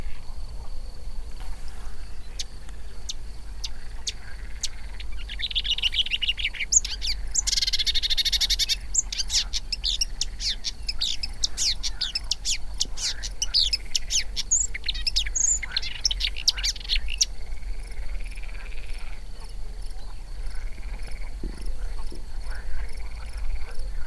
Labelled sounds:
Marsh Warbler (Acrocephalus palustris)
- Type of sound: call, song
- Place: Baden-Württemberg (near Allmendingen), Tübingen, Baden-Württemberg, Germany
- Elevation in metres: 550
- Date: 2017-05-25 20:00
- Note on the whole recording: Processing: low noise reduction and normalization; Habitat: wetlands; Behaviour: male singing in a bush; Recording device: Roland wave/mp3-recorder R-05